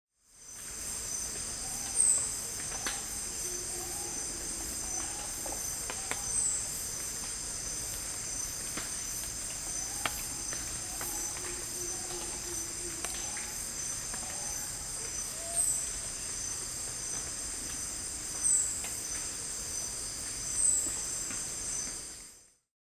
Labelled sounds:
Halmahera Flowerpecker (Dicaeum schistaceiceps)
- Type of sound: call
- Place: Weda, Central Halmahera, North Maluku, Indonesia
- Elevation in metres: 80
- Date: 2019-09-01 07:30